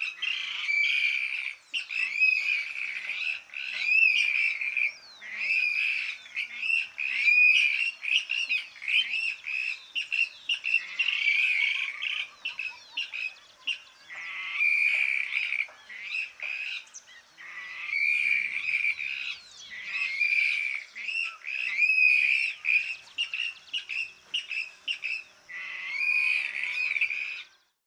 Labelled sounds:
Plumbeous Rail (Pardirallus sanguinolentus)
- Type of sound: song